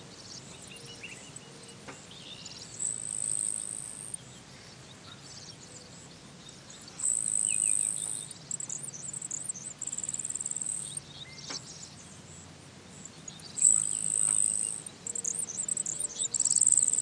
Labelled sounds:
Grasshopper Sparrow (Ammodramus savannarum)
- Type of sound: song
- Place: Robinsonville, Tunica County, Mississippi, United States
- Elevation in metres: 60
- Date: 2015-06-15 09:30
- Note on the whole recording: GRSP on Buck Island Road in Tunica, MS. Bird seen on vegetation on the side of the road. Used playback and the bird responded with it's own singing. The song type was the "Sustained" type described in Smith, R. (1959). The Songs of the Grasshopper Sparrow. Wilson Bulletin, 71(2), 141-152